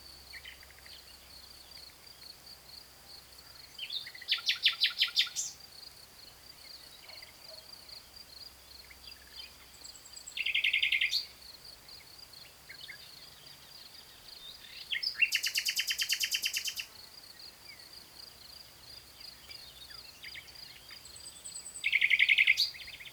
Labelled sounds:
Common Nightingale (Luscinia megarhynchos)
- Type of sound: song